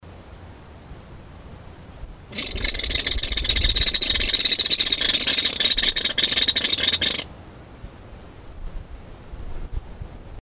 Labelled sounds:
Bogota Rail (Rallus semiplumbeus)
- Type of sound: song
- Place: La Florida Parque, Colombia
- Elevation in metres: 2550
- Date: 2011-11-27 8:15